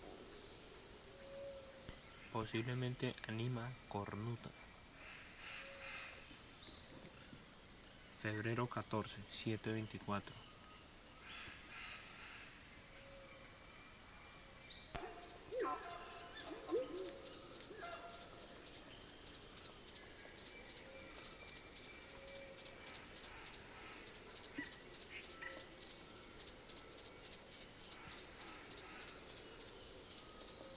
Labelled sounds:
Horned Screamer (Anhima cornuta)
- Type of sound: song